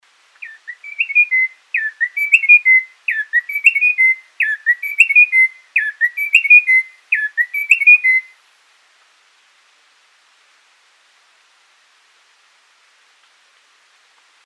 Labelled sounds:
Munchique Wood Wren (Henicorhina negreti)
- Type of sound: song
- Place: La Eme, Urrao, Antioquia, Colombia
- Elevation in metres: 2700
- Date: 2013-03-23